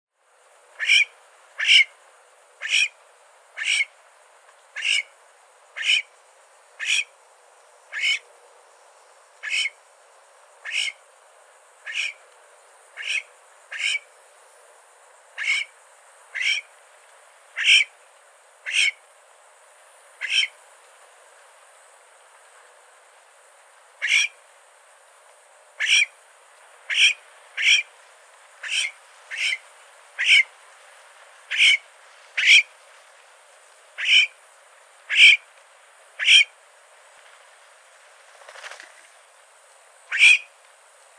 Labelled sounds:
Florida Scrub Jay (Aphelocoma coerulescens)
- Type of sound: call
- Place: Scrub Ridge Trail, Merritt Island NWR, Brevard County, Florida, United States
- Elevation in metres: 0
- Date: 2013-08-09 09:26